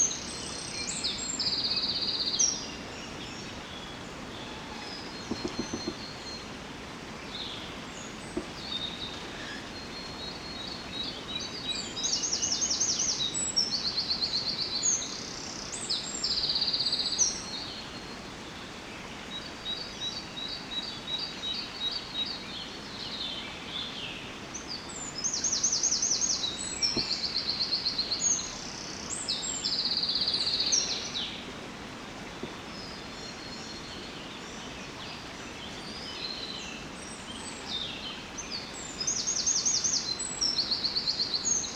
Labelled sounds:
Eurasian Wren (Troglodytes troglodytes)
- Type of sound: song